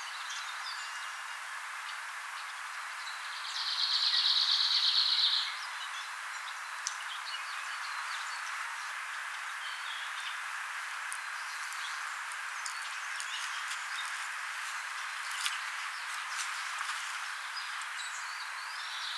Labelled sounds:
Arctic Warbler (Phylloscopus borealis)
- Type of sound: song